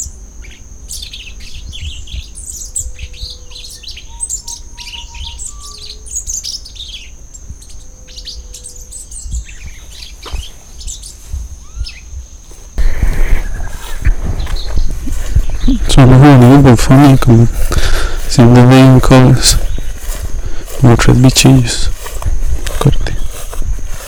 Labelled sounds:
Yellow-throated Euphonia (Euphonia hirundinacea)
- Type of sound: call